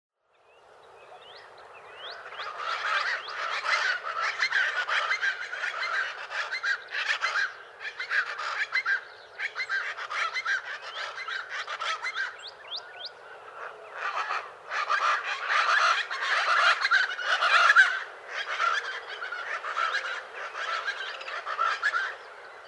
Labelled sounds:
Plain Chachalaca (Ortalis vetula)
- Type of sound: call, song
- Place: Santa Ana National Wildlife Refuge, Texas, United States
- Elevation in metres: 30
- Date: 2012-04-12 08:22